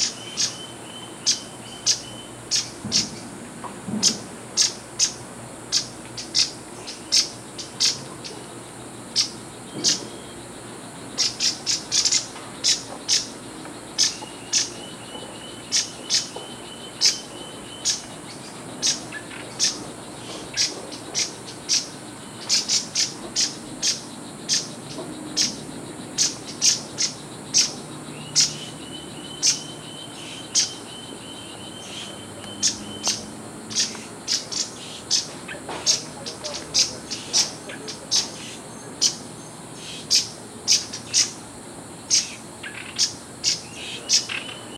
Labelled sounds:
Dusky-faced Tanager (Mitrospingus cassinii)
- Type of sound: call